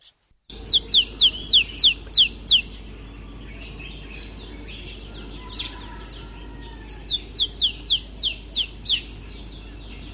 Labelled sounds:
Splendid Sunbird (Cinnyris coccinigastrus)
- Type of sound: song
- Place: The Folley, University of Ghana, Legon, Ghana